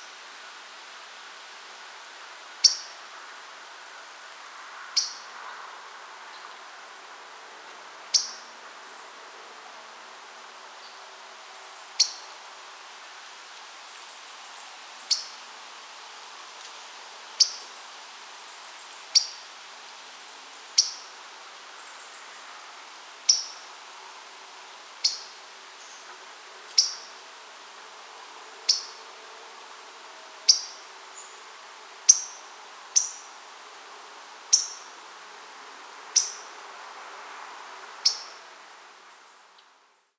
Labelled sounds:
Northern Waterthrush (Parkesia noveboracensis)
- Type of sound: call